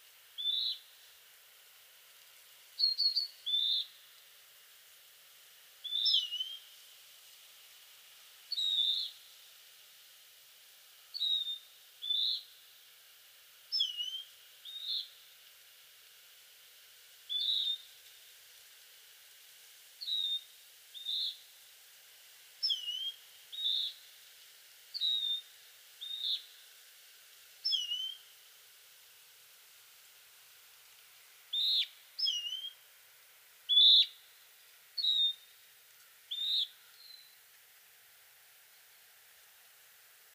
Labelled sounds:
Western Wood Pewee (Contopus sordidulus)
- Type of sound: call